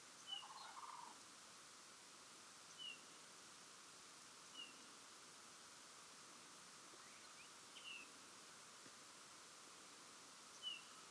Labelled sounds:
Lapland Longspur (Calcarius lapponicus)
- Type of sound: call
- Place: Allaikhovsky District, Sakha Republic, Russian Federation
- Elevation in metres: 10
- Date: 2017-07-08 15:00
- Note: High pass filter (1400Hz, 6dB)